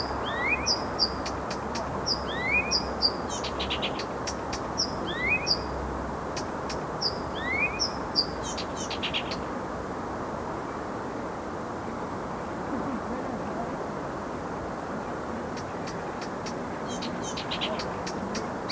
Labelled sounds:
Blyth's Reed Warbler (Acrocephalus dumetorum)
- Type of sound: song